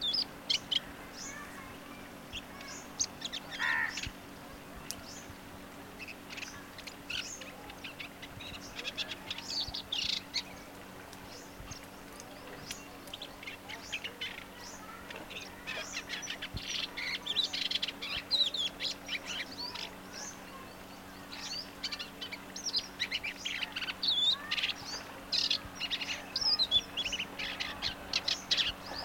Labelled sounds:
Sykes's Warbler (Iduna rama)
- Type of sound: song